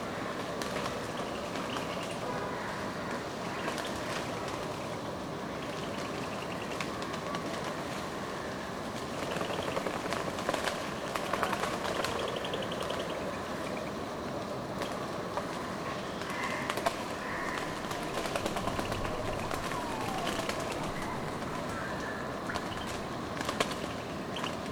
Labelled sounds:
Yellow-footed Green Pigeon (Treron phoenicopterus)
- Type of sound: call
- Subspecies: phoenicopterus
- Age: adult
- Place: Gulshan Lake Park (near Dhaka), Dhaka District, Dhaka Division, Bangladesh
- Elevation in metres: 0
- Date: 2023-12-15 06:30
- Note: Very interesting observation of around 100 Yellow-footed Green Pigeons arriving pre-dawn at a strangler fig tree Ficus sp which has been in fruit for several days. The majority of birds arrive synchronously in flocks of 20 or so birds in the course of a few minutes and there is a very active 15 minute period of rapid feeding with much aggression after which 70% of the birds depart leaving 30 or so birds to feed all day. The only calls heard have been in this period of aggressive feeding and they are extremely quiet. The full crooning call is given faintly at 24secs and is not easily heard over background noise (but was quite close to the mic) . Lots of feathers and fruits drop from the tree in all the activity